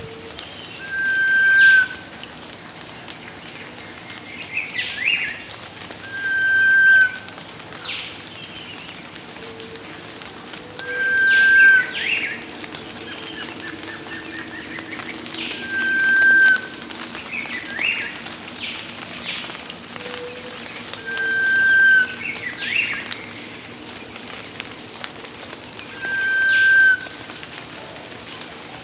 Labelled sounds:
Sunbittern (Eurypyga helias)